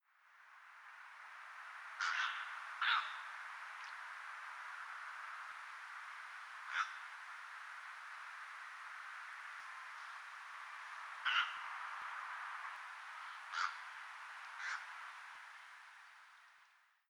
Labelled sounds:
Little Egret (Egretta garzetta)
- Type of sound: call
- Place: Serooskerke, Schelphoek, Schouwen-Duiveland, Zeeland, Netherlands
- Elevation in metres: 0
- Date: 2022-01-09 17:45
- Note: Birds calling at roosting spot